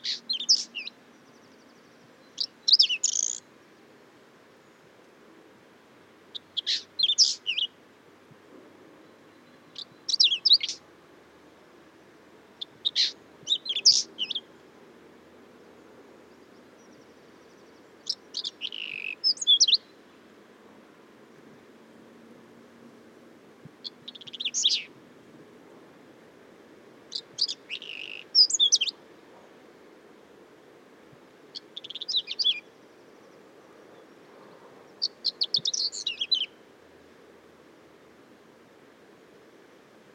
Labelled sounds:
Whinchat (Saxicola rubetra)